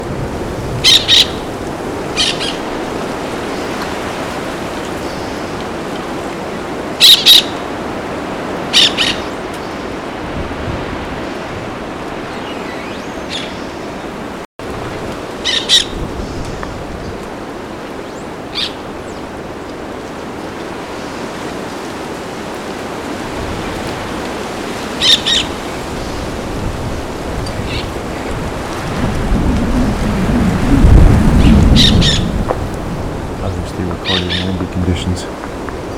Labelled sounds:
Orange-fronted Parakeet (Eupsittula canicularis)
- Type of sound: call
- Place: Juchitán de Zaragoza, Oaxaca, Mexico
- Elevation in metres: 40
- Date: 2019-01-15 08:27